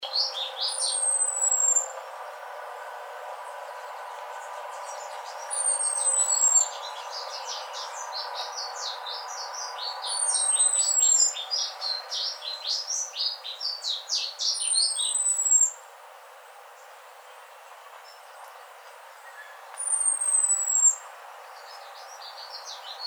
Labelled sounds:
Buff-breasted Mountain Tanager (Dubusia taeniata)
- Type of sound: song
- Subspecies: stictocephala
- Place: Carpish Tunnel, near Huanuco, Peru
- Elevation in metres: 2700
- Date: 2010-05-26 07:15
- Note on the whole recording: Response to playback. One of pair present